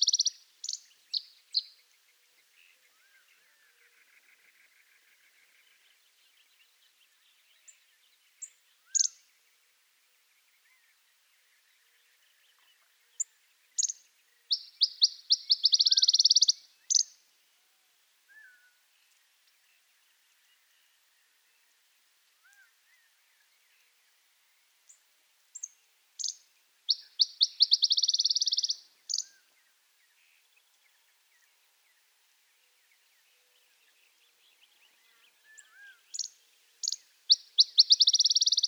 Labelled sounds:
Botteri's Sparrow (Peucaea botterii)
- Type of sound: song